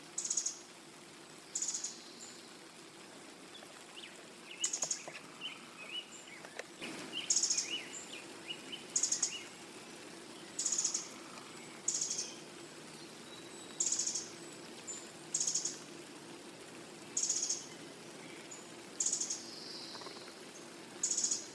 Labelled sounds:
Pacific Wren (Troglodytes pacificus)
- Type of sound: call